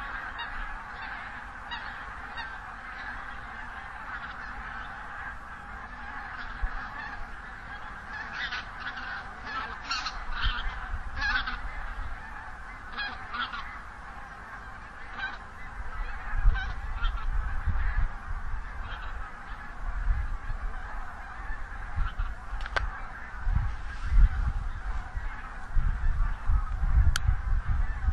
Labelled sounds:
Taiga Bean Goose (Anser fabalis)
- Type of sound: flight call